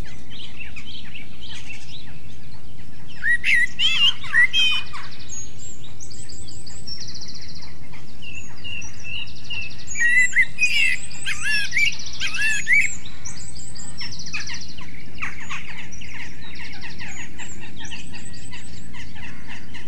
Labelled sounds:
Common Blackbird (Turdus merula)
- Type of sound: song